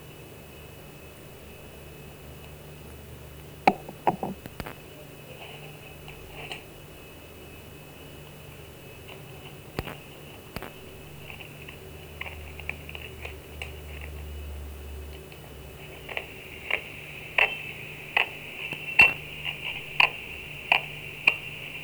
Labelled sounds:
Poecilimon inflatus
- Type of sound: calling song
- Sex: male
- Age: adult
- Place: Mugla, Tlos (ca. 20 km ö Fethiye) (29° 23' E, 36° 34' N), coll. K.-G. Heller, location: loc_HEL00017, Turkey
- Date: 2000-06-07 18:30
- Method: studio recording
- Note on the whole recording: original filename: POIN0008.wav, oder CH5447-8